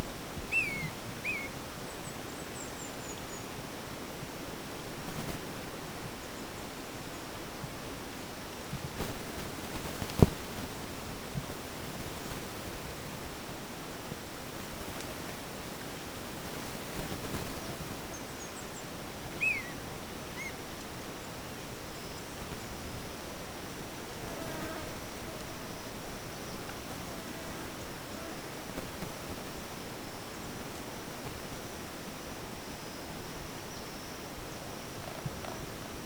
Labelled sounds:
Pale-edged Flycatcher (Myiarchus cephalotes)
- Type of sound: call
- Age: adult
- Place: Garcia Trail, Abra Patricia, Peru
- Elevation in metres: 1900
- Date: 2022-11-15 14:00